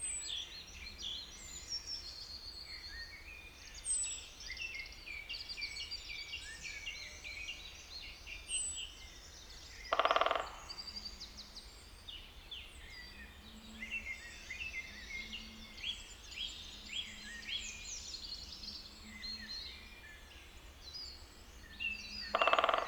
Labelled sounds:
Great Spotted Woodpecker (Dendrocopos major)
- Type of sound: song